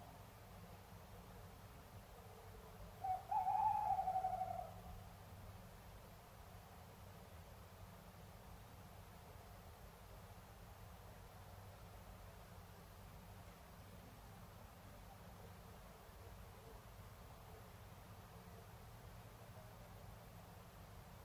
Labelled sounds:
Tawny Owl (Strix aluco)
- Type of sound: song